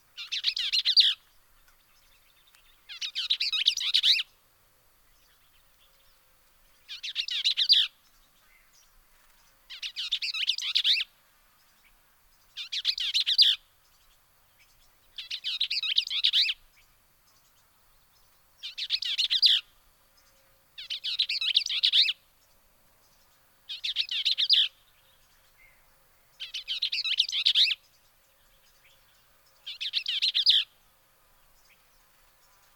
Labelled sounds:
Bell's Vireo (Vireo bellii)
- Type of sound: song